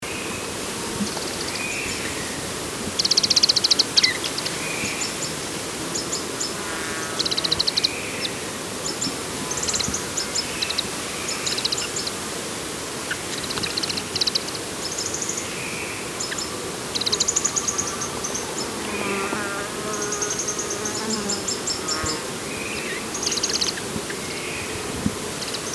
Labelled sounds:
Brown-throated Fulvetta (Fulvetta ludlowi)
- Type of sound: call
- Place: Eaglenest Pass, Eaglenest WLS, Arunachal Pradesh, India
- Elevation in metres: 2800
- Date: 2019-04-24 10:00
- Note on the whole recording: Soft trills by 2 birds carrying nesting material